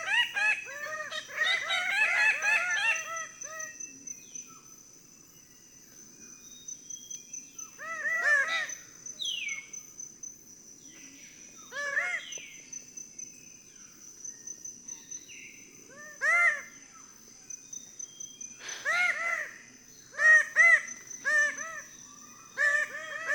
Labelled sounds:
Red Bird-of-paradise (Paradisaea rubra)
- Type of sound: song